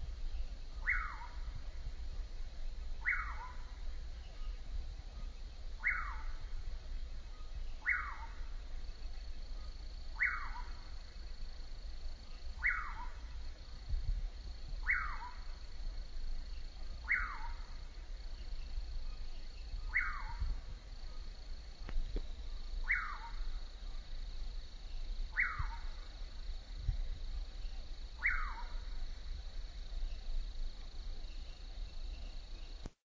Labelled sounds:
Pauraque (Nyctidromus albicollis)
- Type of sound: song